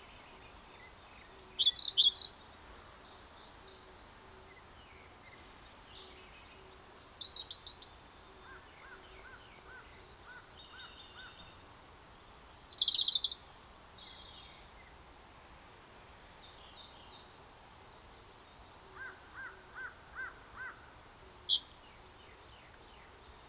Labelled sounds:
Siberian Blue Robin (Larvivora cyane)
- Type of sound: song